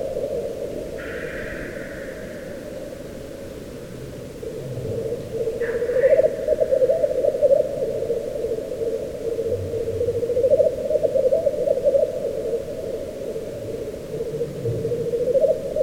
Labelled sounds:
Black Grouse (Lyrurus tetrix)
- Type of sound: song